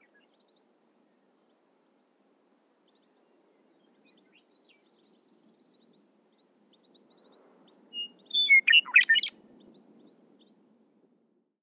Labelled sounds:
Western Meadowlark (Sturnella neglecta)
- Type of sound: song